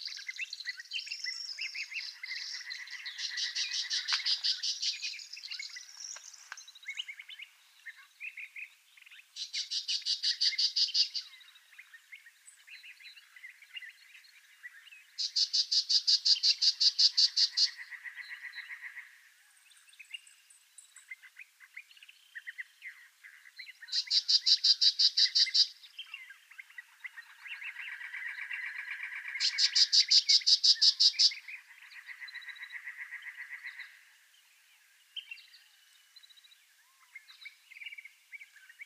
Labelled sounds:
Black-tailed Gnatcatcher (Polioptila melanura)
- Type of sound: song